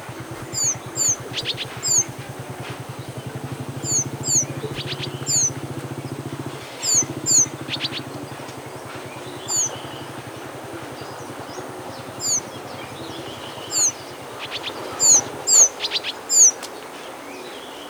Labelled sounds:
Swamp Flycatcher (Muscicapa aquatica)
- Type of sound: call, song
- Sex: female, male
- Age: adult
- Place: West Kolwa (near Kisumu), Kisumu Central, Kisumu County, Kenya
- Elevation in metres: 1100
- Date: 2023-06-06 16:00